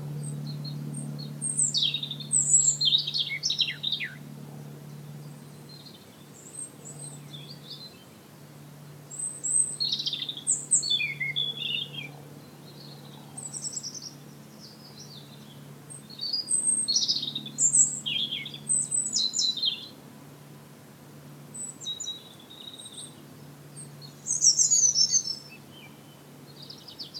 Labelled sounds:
European Robin (Erithacus rubecula)